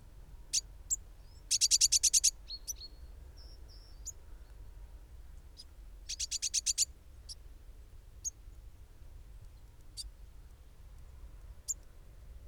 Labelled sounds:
Eurasian Blue Tit (Cyanistes caeruleus)
- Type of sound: call